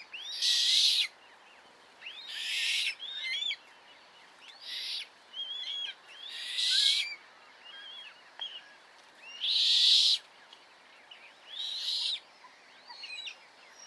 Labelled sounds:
Eurasian Coot (Fulica atra)
- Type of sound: begging call